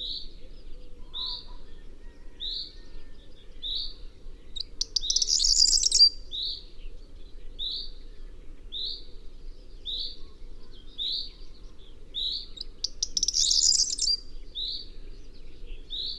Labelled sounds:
Corn Bunting (Emberiza calandra)
- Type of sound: song